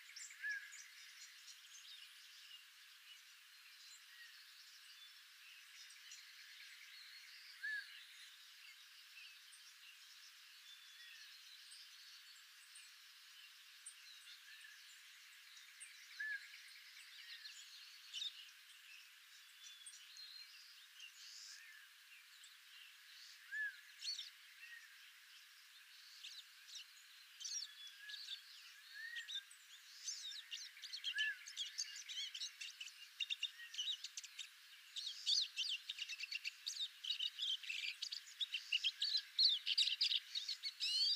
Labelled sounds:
Pine Siskin (Spinus pinus)